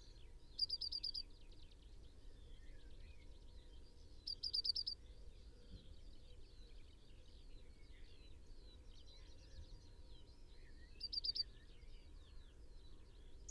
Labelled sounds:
Yellowhammer (Emberiza citrinella)
- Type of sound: call